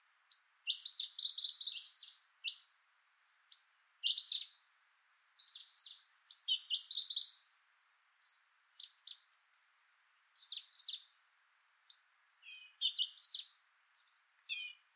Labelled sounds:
Orange-bellied Euphonia (Euphonia xanthogaster)
- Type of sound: song